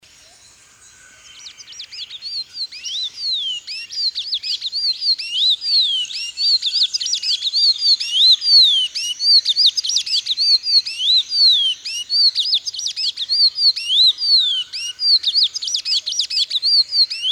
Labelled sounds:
Azure-shouldered Tanager (Thraupis cyanoptera)
- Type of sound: song
- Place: Serra do Mar State Park. Santa Virgínia, Brazil
- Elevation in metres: 900
- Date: 2001-10-26 08:31